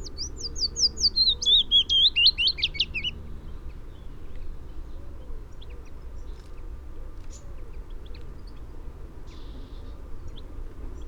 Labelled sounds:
Willow Warbler (Phylloscopus trochilus)
- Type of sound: call